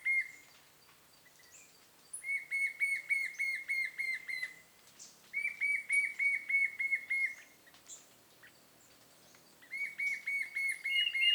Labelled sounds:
White-shouldered Fire-eye (Pyriglena leucoptera)